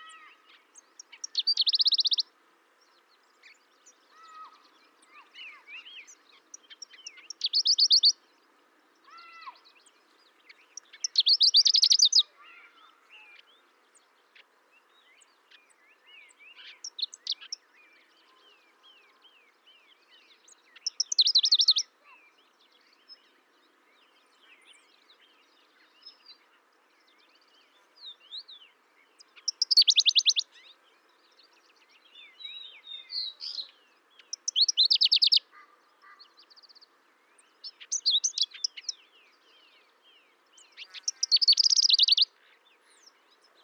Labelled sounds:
Yellow-streaked Warbler (Phylloscopus armandii)
- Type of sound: song